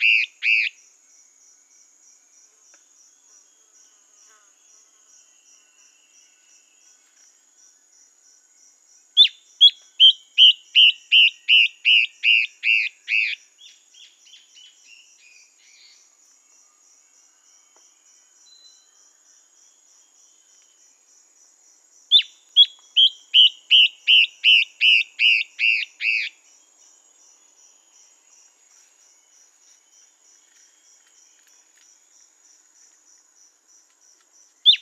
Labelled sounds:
Yellow-browed Antbird (Hypocnemis hypoxantha)
- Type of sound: song